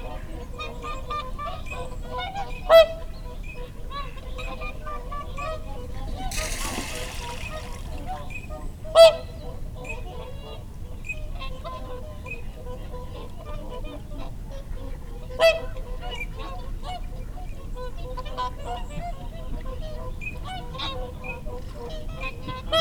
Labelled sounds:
Whooper Swan (Cygnus cygnus)